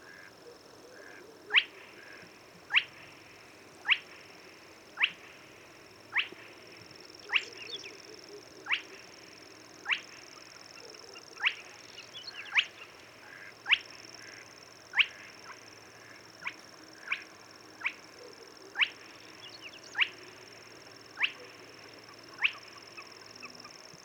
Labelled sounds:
Spotted Crake (Porzana porzana)
- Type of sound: song
- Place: Ģipkas lankas, Latvia
- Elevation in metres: 10
- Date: 2006-05-12 22:40
- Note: Two birds. One in the foreground to the left, another few times to the right